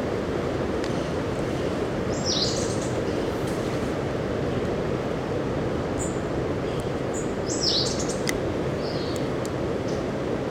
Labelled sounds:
Lesser Greenlet (Pachysylvia decurtata)
- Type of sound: call